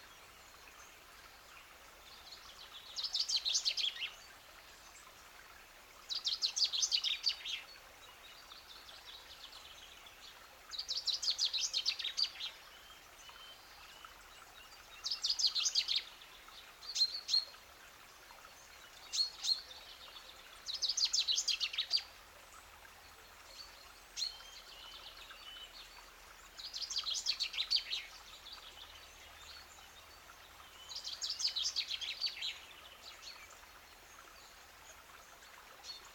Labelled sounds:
Common Chaffinch (Fringilla coelebs)